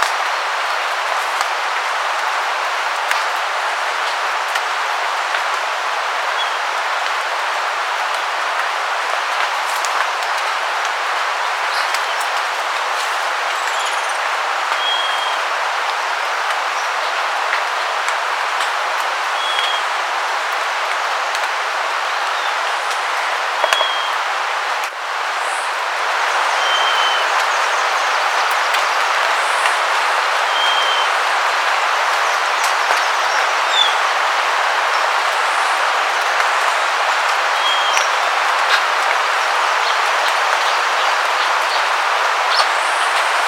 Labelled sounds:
Sickle-winged Guan (Chamaepetes goudotii)
- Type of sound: alarm notes